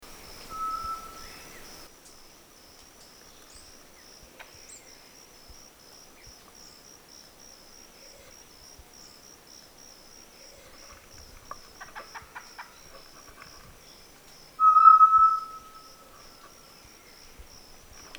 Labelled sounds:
Thicket Tinamou (Crypturellus cinnamomeus)
- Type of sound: song
- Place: Cañon del Sumidero, Chiapas, Mexico
- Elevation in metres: 1200
- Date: 2015-03-21 07:51
- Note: Same bird as XC260259